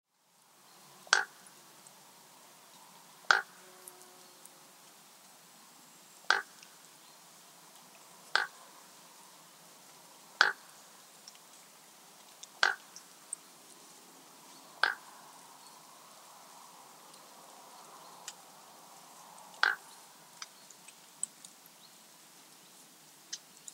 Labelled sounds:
Northern Raven (Corvus corax)
- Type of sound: call
- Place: Lümanda vald, Saaremaa, Estonia
- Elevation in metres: 0
- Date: 2017-08-23 11:01
- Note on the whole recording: Mainly the same call type. Other calls between 05:00 and 05:40 Recorded from webcam Beaver (Kobras), Lümanda vald, Saaremaa, Estonia